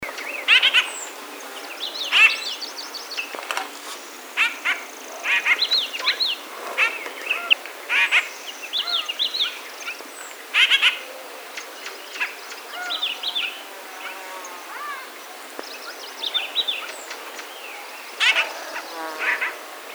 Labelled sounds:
White-winged Grosbeak (Mycerobas carnipes)
- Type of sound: call
- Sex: male
- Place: Emei Shan summit (Leshan), Sichuan, China
- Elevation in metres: 3000
- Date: 2014-05-28 08:20